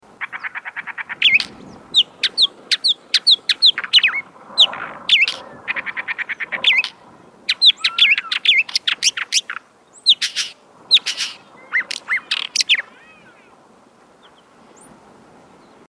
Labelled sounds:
Red-breasted Wheatear (Oenanthe bottae)
- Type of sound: song
- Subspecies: frenata
- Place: Jemma Plateau, Oromia, Ethiopia
- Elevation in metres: 2700
- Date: 2015-12-07